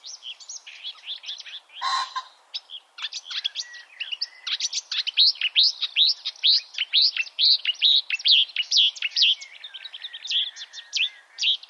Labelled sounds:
Marsh Warbler (Acrocephalus palustris)
- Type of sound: song